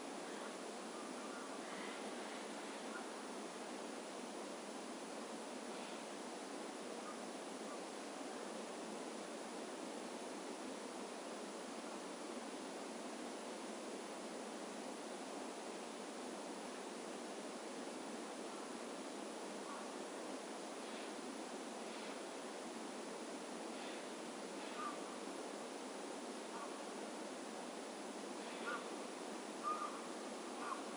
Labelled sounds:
Eurasian Jay (Garrulus glandarius)
- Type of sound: alarm call